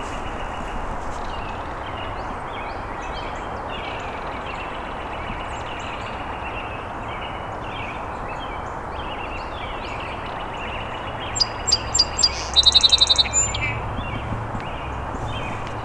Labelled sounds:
Song Sparrow (Melospiza melodia)
- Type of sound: song